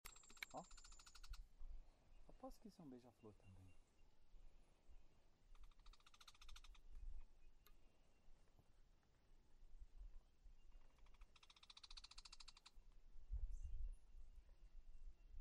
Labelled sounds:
Flammulated Treehunter (Thripadectes flammulatus)
- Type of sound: song
- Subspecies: flammulatus
- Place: above RNA El Dorado, Sierra de Santa Marta, Magdalena, Colombia
- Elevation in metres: 2600
- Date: 2016-04-05 07:30
- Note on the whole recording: Bird singing very quietly from inside dense, low (c. 1 m) vegetation